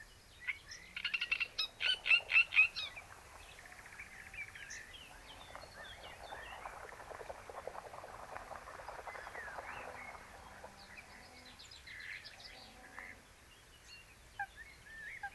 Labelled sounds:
Great Reed Warbler (Acrocephalus arundinaceus)
- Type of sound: song